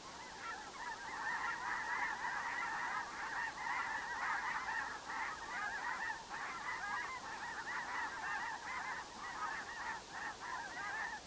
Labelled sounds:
Snow Goose (Anser caerulescens)
- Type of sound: call